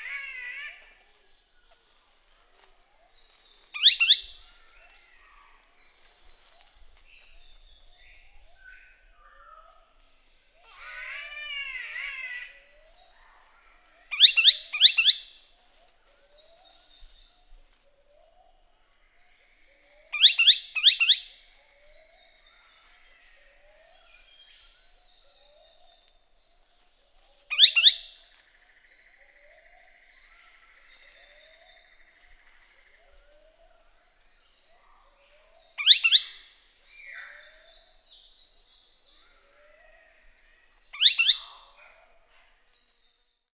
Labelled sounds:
Australian Logrunner (Orthonyx temminckii)
- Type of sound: song